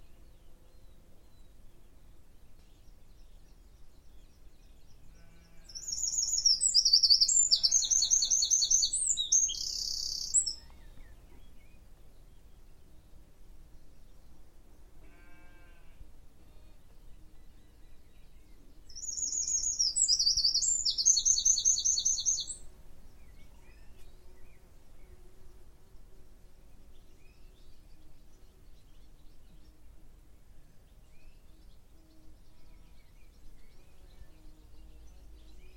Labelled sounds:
Eurasian Wren (Troglodytes troglodytes)
- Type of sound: song